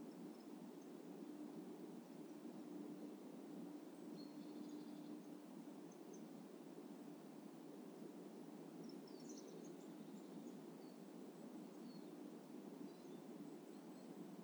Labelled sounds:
Marsh Tit (Poecile palustris)
- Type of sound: call